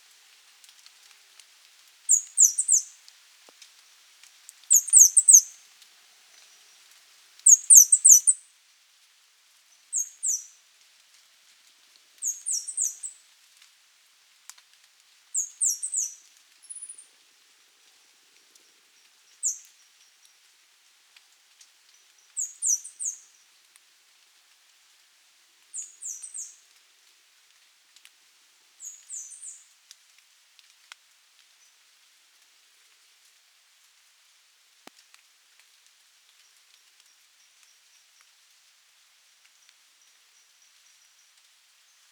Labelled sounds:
Olive Finch (Arremon castaneiceps)
- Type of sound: song